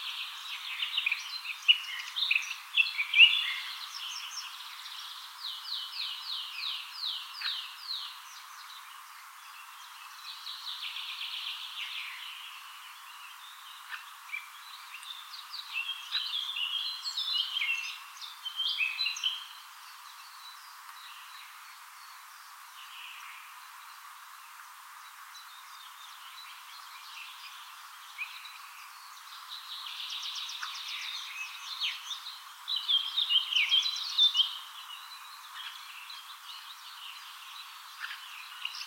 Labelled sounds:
Song Thrush (Turdus philomelos)
- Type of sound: song